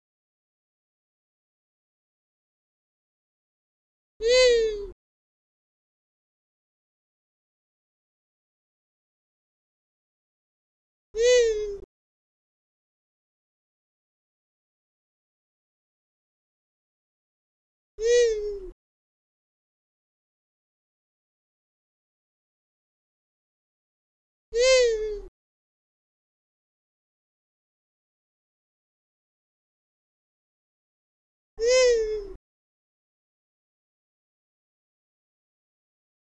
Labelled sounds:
Long-eared Owl (Asio otus)
- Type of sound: Song
- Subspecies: otus
- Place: Helsingborg, Sweden
- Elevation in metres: 0
- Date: 2012-03-25
- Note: Song of female